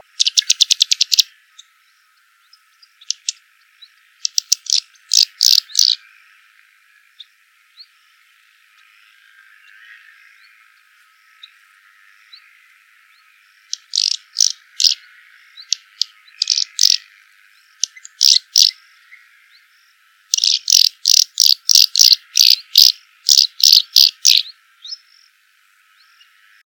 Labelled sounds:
Black-chested Prinia (Prinia flavicans)
- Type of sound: call, motor running in background
- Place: City of Matlosana (near Klerksdorp), Southern DC, North West, South Africa
- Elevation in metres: 1300
- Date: 2021-03-22 15:00